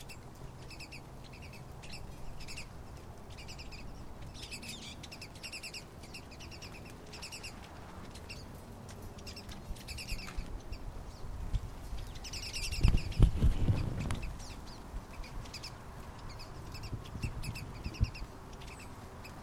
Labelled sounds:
Pine Siskin (Spinus pinus)